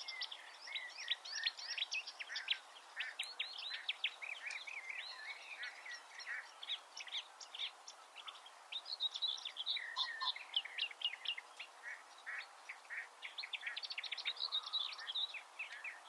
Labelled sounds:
Marsh Warbler (Acrocephalus palustris)
- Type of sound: song